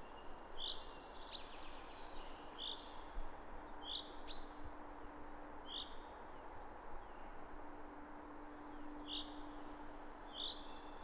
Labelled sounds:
Common Chaffinch (Fringilla coelebs)
- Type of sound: call